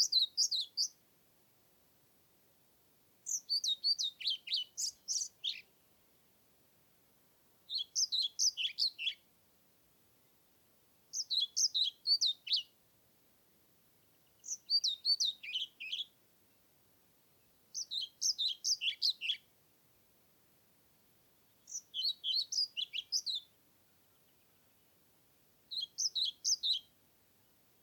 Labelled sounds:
European Pied Flycatcher (Ficedula hypoleuca)
- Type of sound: song